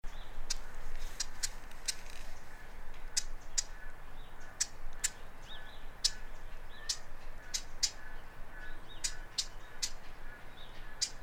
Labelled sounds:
Marsh Wren (Cistothorus palustris)
- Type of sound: call
- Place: Swan Lake, Victoria, Vancouver Island, BC, Canada
- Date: 2013-01-27 08:06